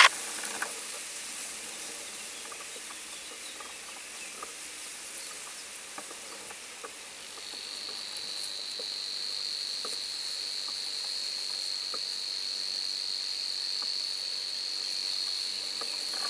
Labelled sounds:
Savi's Warbler (Locustella luscinioides)